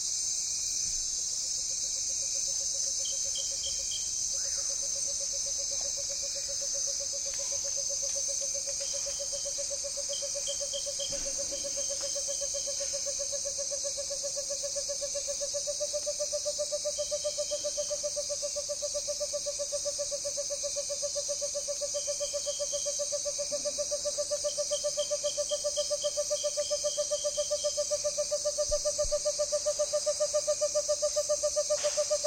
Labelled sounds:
Tawny-bellied Screech Owl (Megascops watsonii)